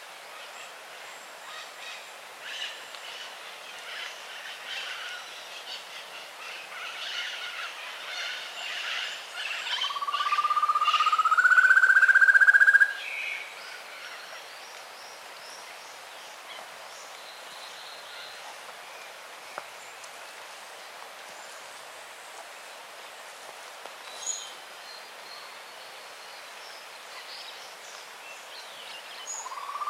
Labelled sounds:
Rufous-tailed Antthrush (Chamaeza ruficauda)
- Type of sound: song